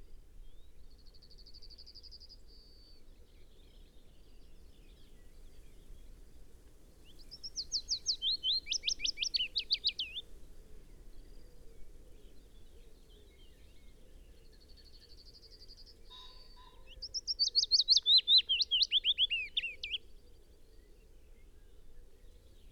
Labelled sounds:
Willow Warbler (Phylloscopus trochilus)
- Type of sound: song